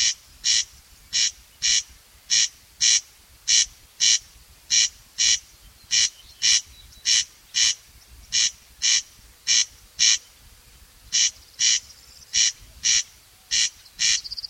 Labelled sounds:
Corn Crake (Crex crex)
- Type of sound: song